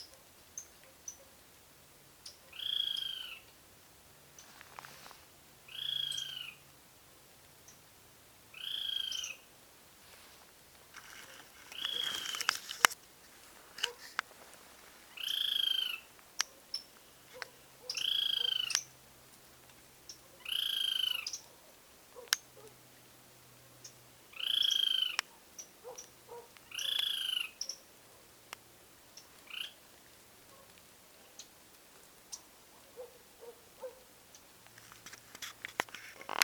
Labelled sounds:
Pale-bellied Tapaculo (Scytalopus griseicollis)
- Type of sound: song